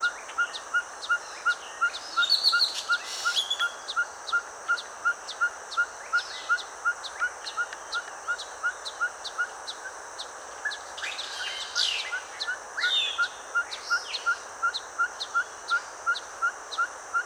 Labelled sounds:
Ferruginous Pygmy Owl (Glaucidium brasilianum)
- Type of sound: song
- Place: UJAT Las Puertas, Centro, Tabasco, Mexico
- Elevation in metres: 10
- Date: 2023-11-17 07:21